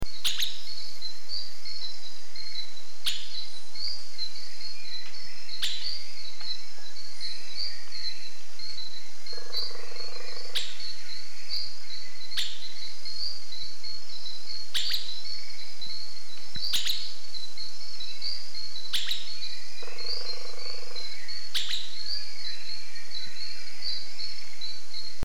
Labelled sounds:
Streaked Flycatcher (Myiodynastes maculatus)
- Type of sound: call
- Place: Reserva Ecológica de Guapiaçu, RJ, Brazil
- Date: 2006-10-09 15:40